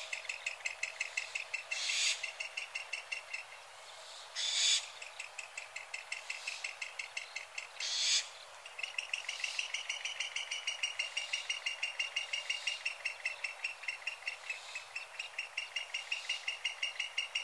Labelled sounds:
American Barn Owl (Tyto furcata)
- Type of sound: begging call